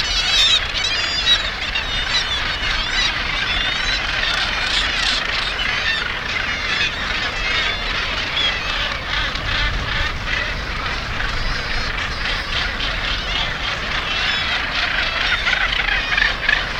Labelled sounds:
Northern Gannet (Morus bassanus)